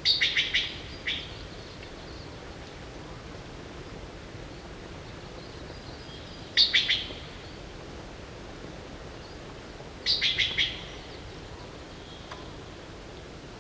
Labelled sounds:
Yellow-billed Blue Magpie (Urocissa flavirostris)
- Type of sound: call